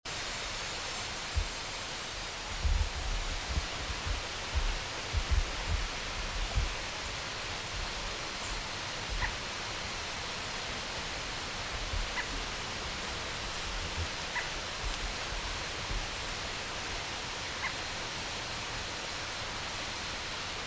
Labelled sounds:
Pompadour Cotinga (Xipholena punicea)